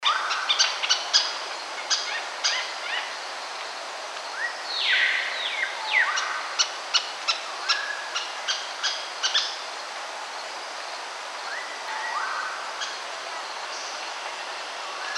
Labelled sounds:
Moustached Treeswift (Hemiprocne mystacea)
- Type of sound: call
- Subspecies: woodfordiana
- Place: near Hambere, Kolombangara, New Georgia Group, Western Province, Solomon Islands
- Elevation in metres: 10
- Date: 2015-09-08 08:19